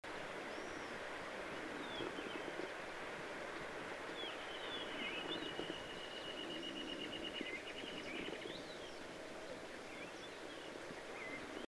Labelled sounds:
Panao Antpitta (Grallaria oneilli)
- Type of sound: song?
- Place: Santa Barbara, Sector San Martin, PN Yanachaga-Chemillen, Pasco, Peru
- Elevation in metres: 3450
- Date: 2010-08-21 5:50